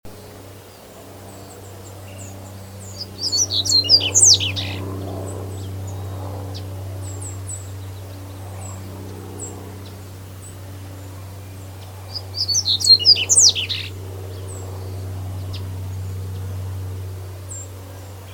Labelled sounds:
Yellow-bellied Seedeater (Sporophila nigricollis)
- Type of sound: song
- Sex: male
- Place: Lavras, Minas Gerais, Brazil
- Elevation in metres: 1200
- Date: 2014-02-02 14:39